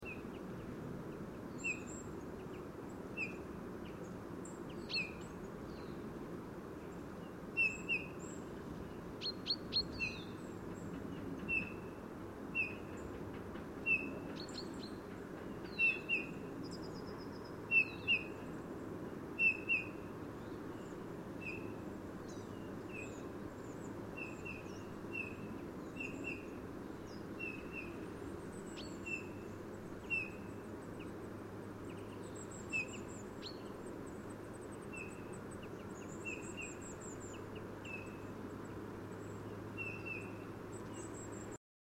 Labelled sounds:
Eurasian Bullfinch (Pyrrhula pyrrhula)
- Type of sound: call
- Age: adult
- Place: Chamrousse, Isère, Auvergne-Rhône-Alpes, France
- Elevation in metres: 1600
- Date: 2019-10-23 08:30